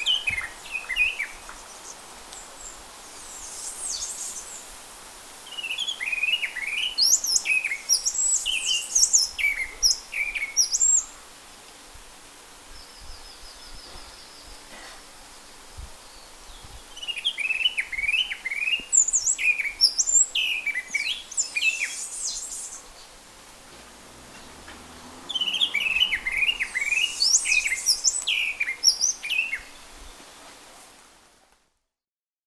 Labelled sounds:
Grey Trembler (Cinclocerthia gutturalis)
- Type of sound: song